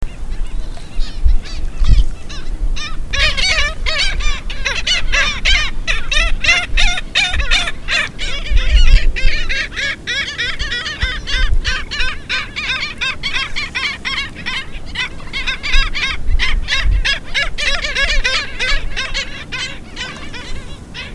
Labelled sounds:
Black Skimmer (Rynchops niger)
- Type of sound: call
- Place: Ponte do Imaruim, Palhoça, Santa Catarina, Brazil
- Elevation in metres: 1
- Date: 2010-06-15